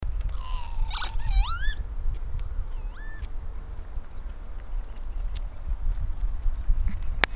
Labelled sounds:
Northern Lapwing (Vanellus vanellus)
- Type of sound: call
- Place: Lachen, March, Schwyz, Switzerland
- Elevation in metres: 420
- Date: 2016-05-04 10:30